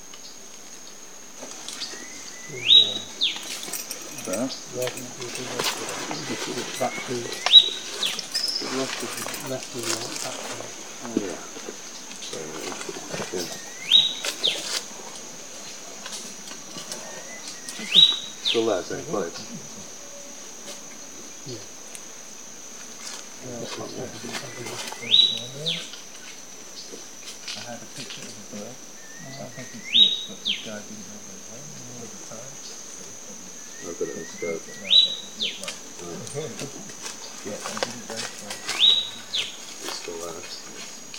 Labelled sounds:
Pale-bellied Mourner (Rhytipterna immunda)
- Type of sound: song